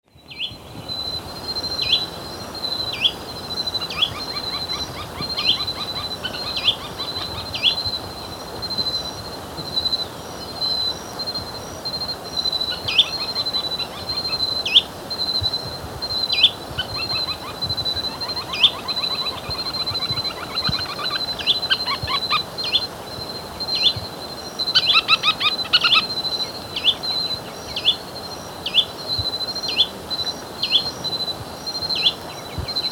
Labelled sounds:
Olive-chested Flycatcher (Myiophobus cryptoxanthus)
- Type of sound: dawn song
- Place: Morona-Santiago: e-slope Cord. de Cutucú: Unnsuants, Ecuador
- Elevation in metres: 560
- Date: 2002-02-01 06:00